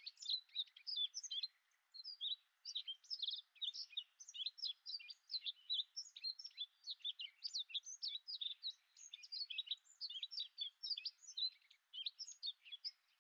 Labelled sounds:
Yellow-throated Bunting (Emberiza elegans)
- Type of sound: song